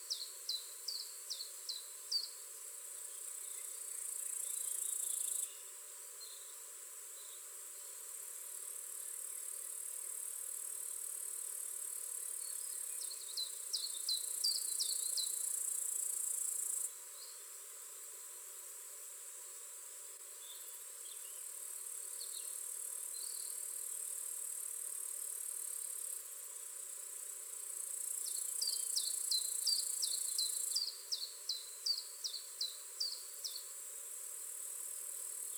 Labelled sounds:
Common Chiffchaff (Phylloscopus collybita)